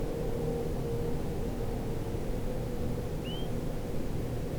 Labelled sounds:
Swainson's Thrush (Catharus ustulatus)
- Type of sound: flight call, nocturnal flight call
- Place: Dover, Kent County, Delaware, United States
- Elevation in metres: 10
- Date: 2016-05-14 02:00